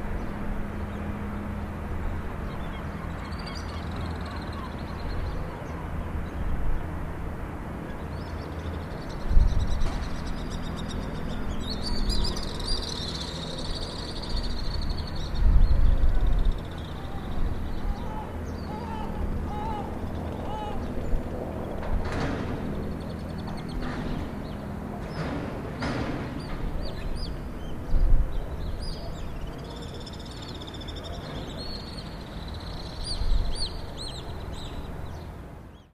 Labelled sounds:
Alpine Swift (Tachymarptis melba)
- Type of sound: call